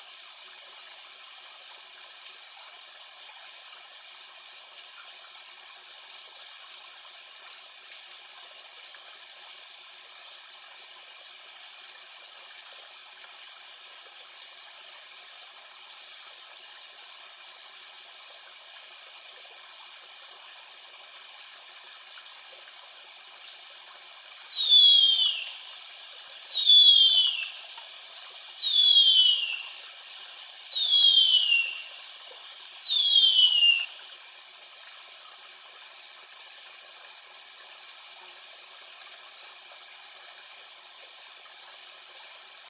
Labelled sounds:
Harpy Eagle (Harpia harpyja)
- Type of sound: song